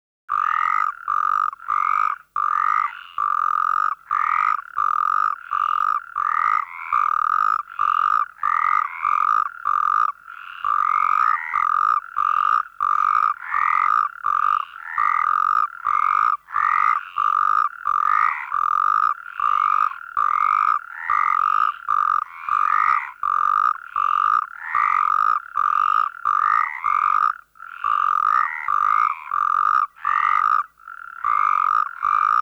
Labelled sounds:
Natterjack Toad (Epidalea calamita)
- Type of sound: advertisement call
- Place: Gordes, Vaucluse, Provence-Alpes-Côte d'Azur, France
- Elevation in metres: 220
- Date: 1981-05-15 22:00